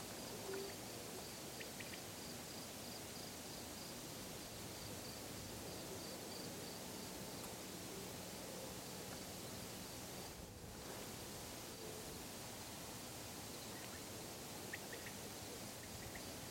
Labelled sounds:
Common Quail (Coturnix coturnix)
- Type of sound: nocturnal flight call
- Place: Province de Boulemane, Fès-Meknès, Morocco
- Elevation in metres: 950
- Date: 2020-05-05 22:45